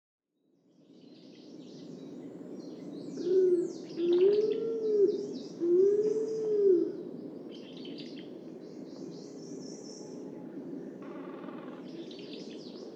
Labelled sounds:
Japanese Wood Pigeon (Columba janthina)
- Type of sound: song
- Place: Tairo-Ike, Miyakejima, Japan
- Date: 2015-05-22 8:00